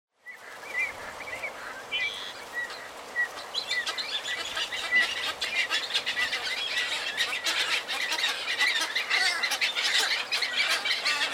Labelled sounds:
Western Cattle Egret (Bubulcus ibis)
- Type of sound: begging call
- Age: juvenile
- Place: Wakodahatchee Wetlands, Palm Beach County, Florida, United States
- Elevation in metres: 10
- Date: 2014-07-11 18:48
- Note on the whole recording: three full grown young on nest begging and feeding from adult in nest nesting colony on Pond Apple trees on small man-made lake the background calls in the first couple of seconds and beyond are tiny Double-crested Cormorants begging in nest, more low-pitched Double-crested Cormorant calls from adults occasionally heard